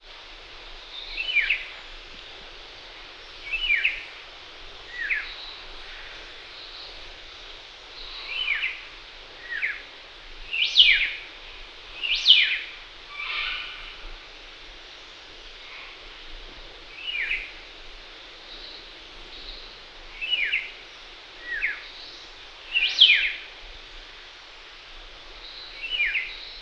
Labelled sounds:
Black-faced Monarch (Monarcha melanopsis)
- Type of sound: call, song
- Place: Royal National Park, New South Wales, Australia
- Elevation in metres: 30
- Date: 2016-02-22 08:30